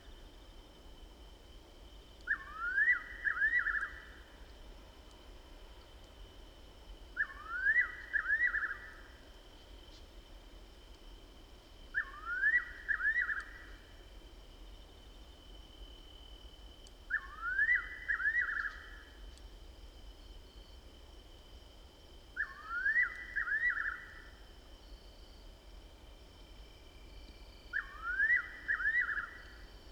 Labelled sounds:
Fiery-necked Nightjar (Caprimulgus pectoralis)
- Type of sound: song